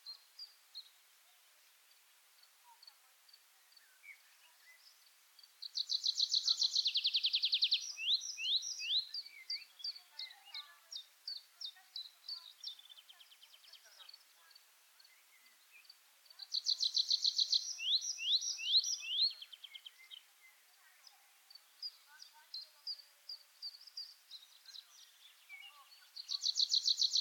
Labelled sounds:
Tree Pipit (Anthus trivialis)
- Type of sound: song